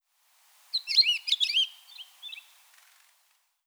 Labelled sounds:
Woodlark (Lullula arborea)
- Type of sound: call
- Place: Astorga (near Velilla de la Reina), León, Castile and León, Spain
- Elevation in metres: 950
- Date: 2023-12-15 11:10
- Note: Same immature bird of the file XC855718